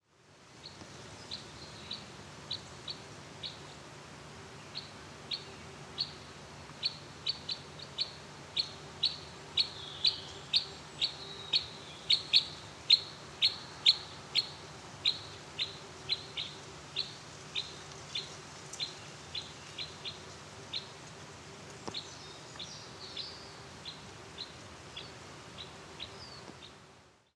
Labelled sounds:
Red Crossbill (Loxia curvirostra)
- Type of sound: flight call
- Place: Kåddis, Umeå, Västerbottens län, Sweden
- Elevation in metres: 60
- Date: 2023-07-13 15:30